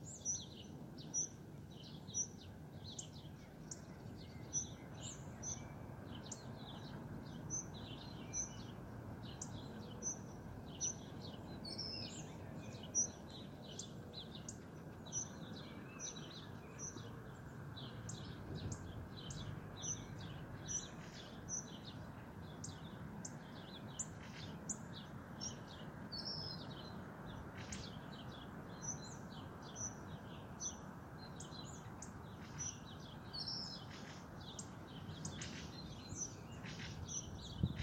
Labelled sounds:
Hawfinch (Coccothraustes coccothraustes)
- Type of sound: song